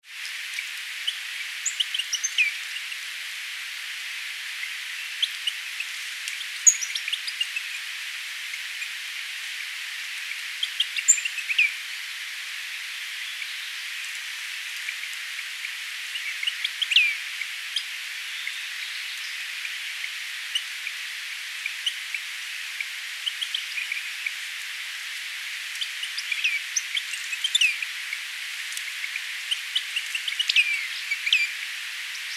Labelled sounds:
Fire-eyed Diucon (Pyrope pyrope)
- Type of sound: song
- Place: Termas de Chillan, VIII Region, Chile
- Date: 2005-11-18